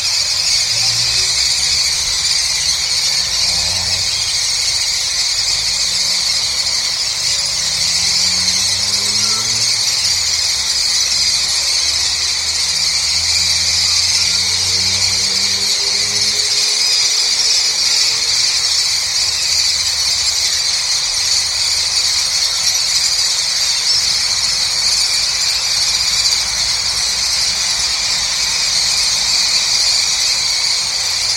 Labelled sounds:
Amur Falcon (Falco amurensis)
- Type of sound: call